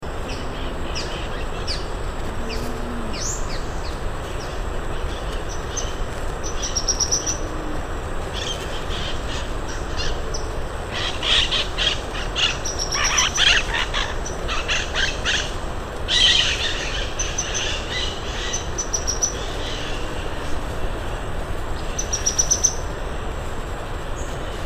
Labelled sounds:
Scarlet-fronted Parakeet (Psittacara wagleri)
- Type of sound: song
- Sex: male
- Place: Quebrada la Honda, zona 1, Ibagué, Tolima, Colombia
- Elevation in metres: 850
- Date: 2017-07-20 15:19